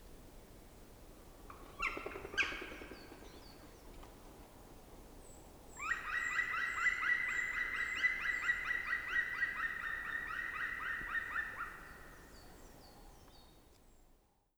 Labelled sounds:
Black Woodpecker (Dryocopus martius)